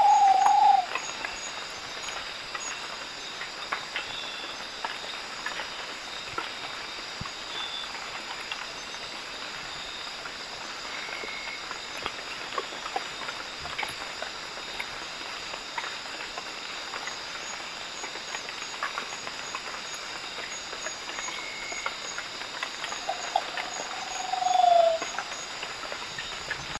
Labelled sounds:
Choco Screech Owl (Megascops centralis)
- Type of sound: song